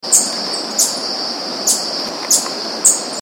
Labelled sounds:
Violet Sabrewing (Campylopterus hemileucurus)
- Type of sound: call
- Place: Boquete, Chiriqui, Panama
- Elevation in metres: 1600
- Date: 2012-08-10 11:00